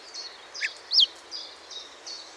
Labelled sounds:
Marsh Warbler (Acrocephalus palustris)
- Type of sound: call, song
- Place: Fontainebleau, Seine-et-Marne, Île-de-France, France
- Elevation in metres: 130
- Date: 2020-05-18 06:00